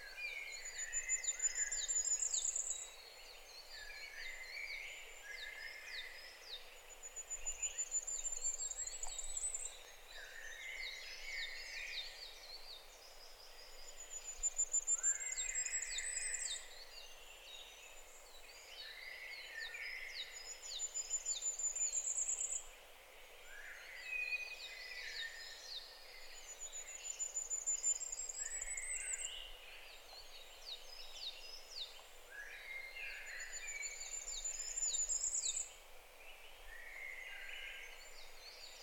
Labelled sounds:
Common Firecrest (Regulus ignicapilla)
- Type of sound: song